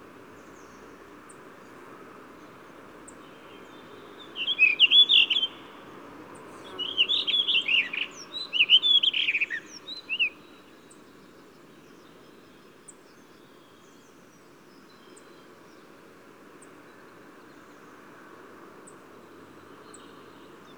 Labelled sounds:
Blue Rock Thrush (Monticola solitarius)
- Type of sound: song